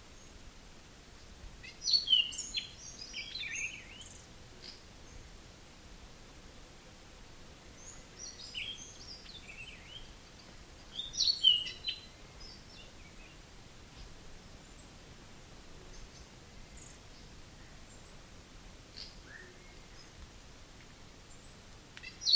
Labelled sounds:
Orange-billed Nightingale-Thrush (Catharus aurantiirostris)
- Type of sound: song